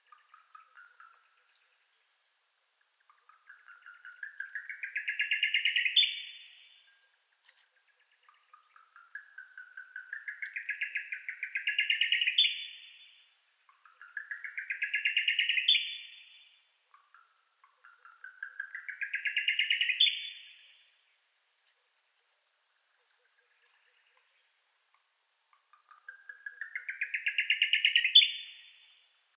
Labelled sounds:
Buff-collared Nightjar (Antrostomus ridgwayi)
- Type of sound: song